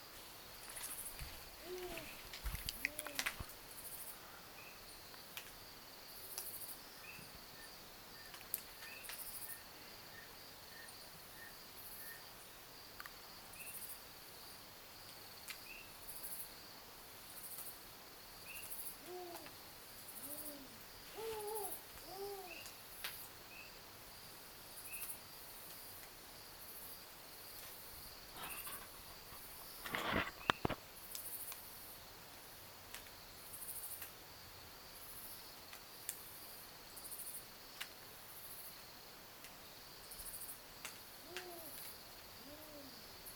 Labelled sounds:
Spotted Eagle-Owl (Bubo africanus)
- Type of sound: call
- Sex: male
- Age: adult
- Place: Mountain Yacht Club, Haenertsburg, Limpopo, South Africa
- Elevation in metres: 1400
- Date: 2022-02-10 04:00